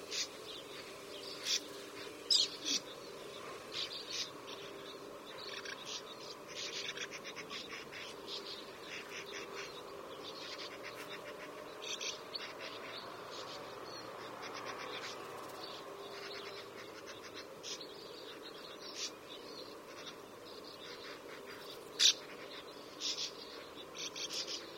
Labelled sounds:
Sand Martin (Riparia riparia)